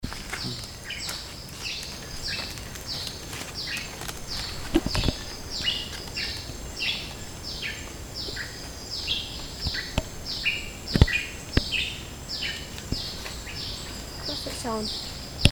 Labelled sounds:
Cream-vented Bulbul (Pycnonotus simplex)
- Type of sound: call
- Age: adult, uncertain
- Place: Rifle Range Link (CCNR), Singapore
- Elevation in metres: 40
- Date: 2022-05-16 08:30